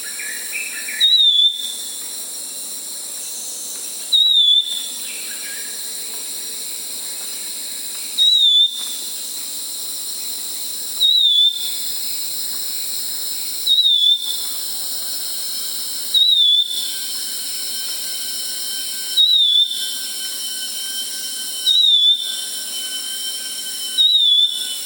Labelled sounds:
Bornean Black-capped Babbler (Pellorneum capistratoides)
- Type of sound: song